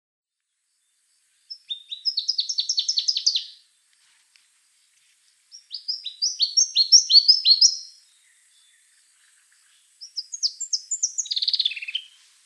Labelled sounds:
Brown Woodland Warbler (Phylloscopus umbrovirens)
- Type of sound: song
- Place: Arusha National Park, Arusha, Tanzania
- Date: 2019-11-08 08:30